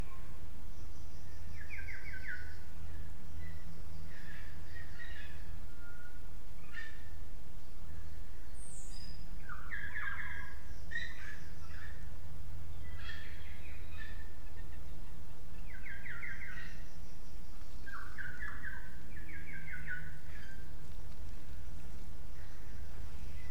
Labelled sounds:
New Zealand Kaka (Nestor meridionalis)
- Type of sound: song
- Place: Waikanae, Kapiti Coast District, Wellington, New Zealand
- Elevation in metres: 110
- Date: 2015-12-05 10:30